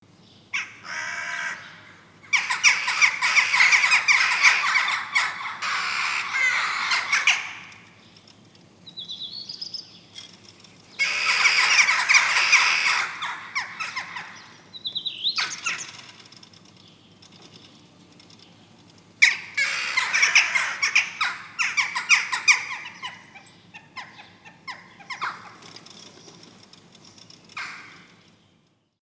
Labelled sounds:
Western Jackdaw (Coloeus monedula)
- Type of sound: call
- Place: Cordes-sur-Ciel, Tarn, Occitanie, France
- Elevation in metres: 280
- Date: 2020-05-05 07:10